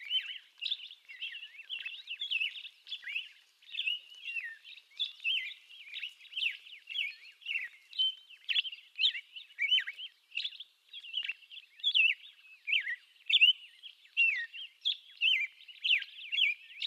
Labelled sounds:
Black-headed Grosbeak (Pheucticus melanocephalus)
- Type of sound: dawn song